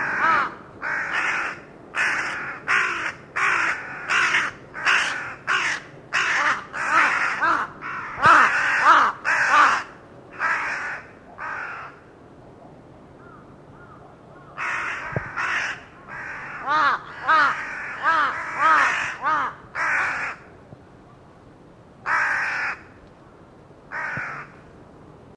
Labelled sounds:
Carrion Crow (Corvus corone)